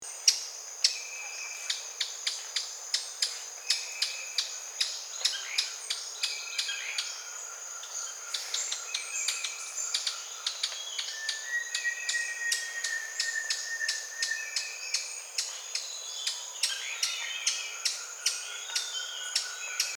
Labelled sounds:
Grey-headed Tanager (Eucometis penicillata)
- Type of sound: call
- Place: Pipeline Road, Colon, Panama
- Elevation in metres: 50
- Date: 2009-03-19 06:50